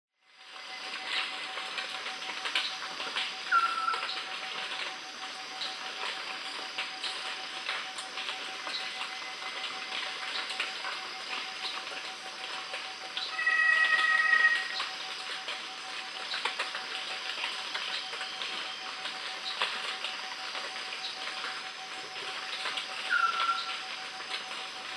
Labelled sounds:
Banded Yellow Robin (Gennaeodryas placens)
- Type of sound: song
- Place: Gobe ridge, Kikori basin, Southern Highlands Province, Papua New Guinea
- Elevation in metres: 890
- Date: 2018-02-12 06:35
- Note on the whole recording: The piping song notes, plus an insect like buzzing call that I think is attributable to this species. I've not seen the bird making this call, but I often hear it together with the song. However, I've also heard a very similar buzzing cal in places where I haven't found this species. A bit of a mystery. Would be keen to hear ideas from others